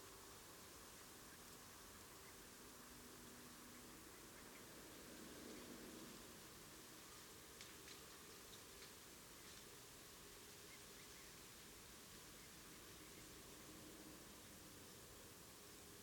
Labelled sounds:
Bar-tailed Godwit (Limosa lapponica)